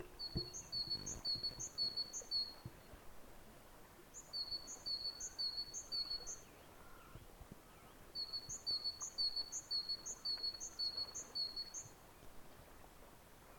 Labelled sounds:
Great Tit (Parus major)
- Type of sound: song
- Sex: male
- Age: adult
- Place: Rum Ferry Terminal, Highland Council, Scotland, United Kingdom
- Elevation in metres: 10
- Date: 2021-04-14 08:00